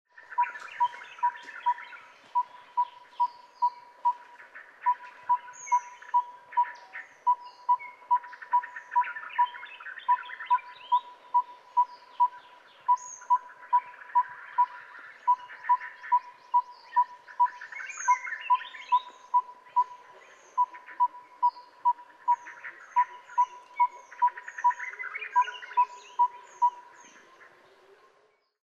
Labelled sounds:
Yellow-rumped Tinkerbird (Pogoniulus bilineatus)
- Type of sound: song
- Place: Nyachisala Forest, Kakoma, Mwinilunga, Northwestern Province, Zambia
- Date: 2019-09-19 06:30